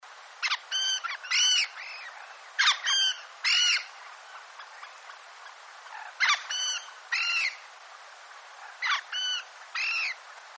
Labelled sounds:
White-tailed Ptarmigan (Lagopus leucura)
- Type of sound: call, ground challenge
- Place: Mount Lee, Alaska, United States
- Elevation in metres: 850
- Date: 2013-05-18 03:09
- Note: Male ground challenge call. Habitat was a ridgetop of heather, lingonberry, forget me not, false hellebore, ferns - bounded on one side by a highly aerated stream and grassy alder slopes and on the other side by talus